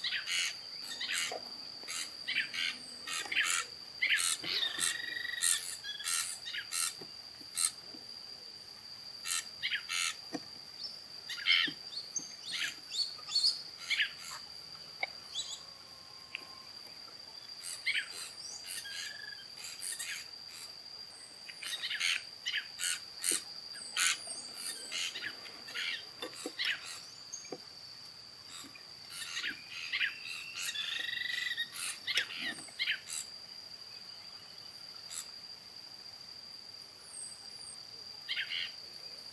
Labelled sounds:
Swainson's Flycatcher (Myiarchus swainsoni)